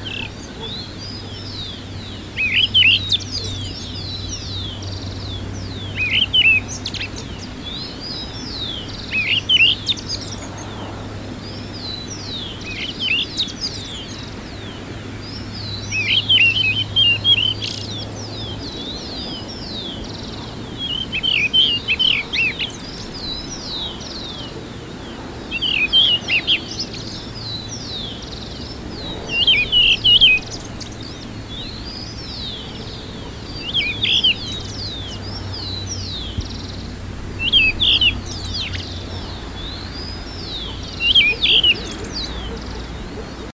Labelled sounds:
Chiguanco Thrush (Turdus chiguanco)
- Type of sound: song